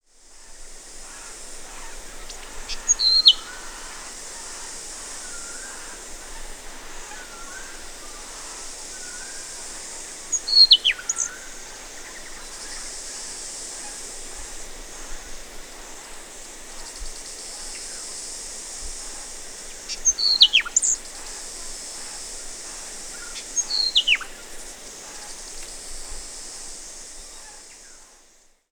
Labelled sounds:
Brown Thornbill (Acanthiza pusilla)
- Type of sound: song
- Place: Eugowra, Forbes Shire Council, New South Wales, Australia
- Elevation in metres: 320
- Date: 2012-12-29 07:30